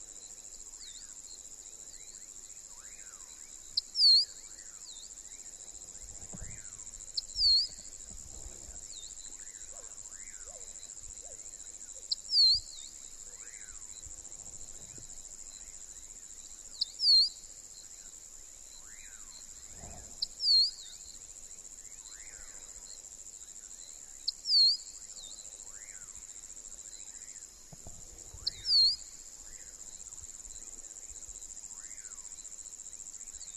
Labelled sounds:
Spot-tailed Nightjar (Hydropsalis maculicaudus)
- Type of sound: song